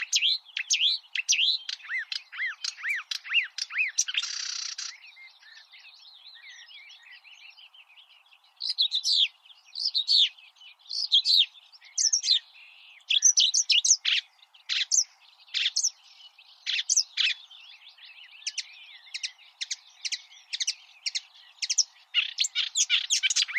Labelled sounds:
Marsh Warbler (Acrocephalus palustris)
- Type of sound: song